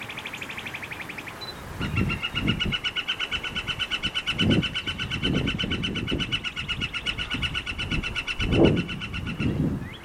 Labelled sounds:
Northern Flicker (Colaptes auratus)
- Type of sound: song
- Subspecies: auratus
- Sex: male
- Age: adult
- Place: Green Township (near Cincinnati), Hamilton County, Ohio, United States
- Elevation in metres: 260
- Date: 2023-04-05 09:13
- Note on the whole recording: Male yellow-shafted form singing from top of telephone pole at the edge of our backyard